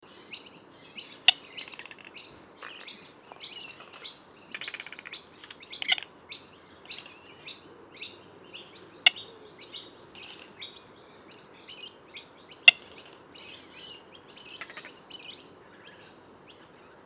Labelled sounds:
Tasmanian Nativehen (Tribonyx mortierii)
- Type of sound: Call
- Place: Barilla Holiday Park, Cambridge Tas, Australia
- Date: 2012-01-03 17:22